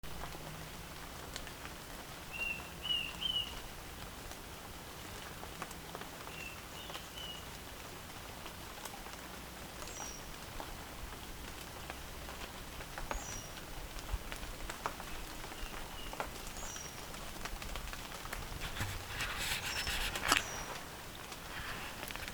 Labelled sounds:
Cundinamarca Antpitta (Grallaria kaestneri)
- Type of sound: song
- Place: farallones de Medina, cundinamarca, Colombia
- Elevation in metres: 1900
- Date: 2011-10-05 08:00